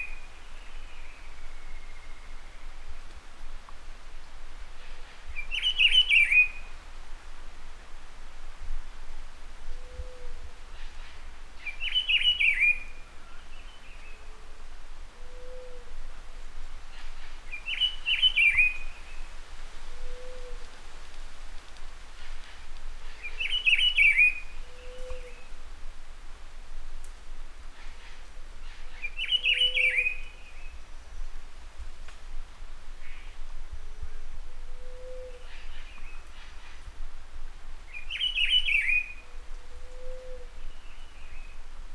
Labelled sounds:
Rufous-browed Peppershrike (Cyclarhis gujanensis)
- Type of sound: song